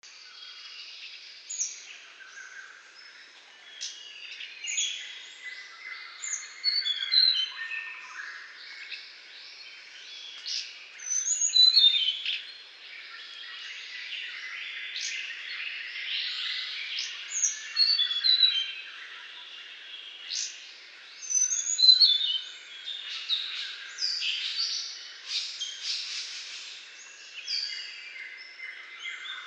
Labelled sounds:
Hainan Blue Flycatcher (Cyornis hainanus)
- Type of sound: call, song
- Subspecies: hainanus
- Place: Cát Tiên National Park, Tân Phú, Dong Nai, Vietnam
- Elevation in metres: 140
- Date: 2017-02-05 07:26